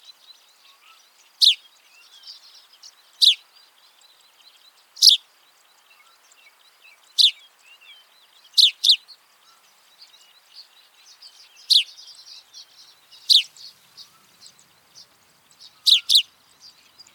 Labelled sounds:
Plain-backed Sparrow (Passer flaveolus)
- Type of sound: call
- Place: Lat Krabang, Thailand
- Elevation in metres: 0
- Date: 2019-03-21 07:00